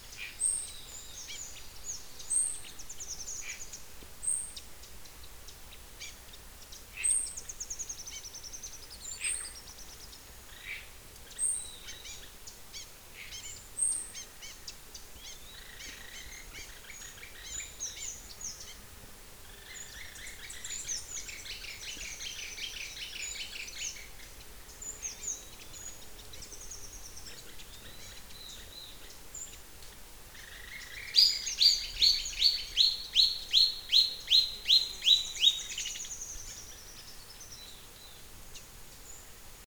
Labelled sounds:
Olivaceous Woodcreeper (Sittasomus griseicapillus)